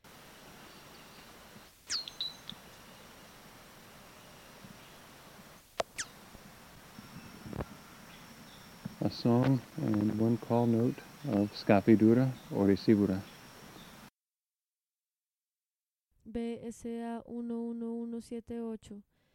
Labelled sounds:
Giant Cowbird (Molothrus oryzivorus)
- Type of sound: song
- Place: Meta, Cabuyaro, Colombia
- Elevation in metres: 488
- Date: 1994-10-29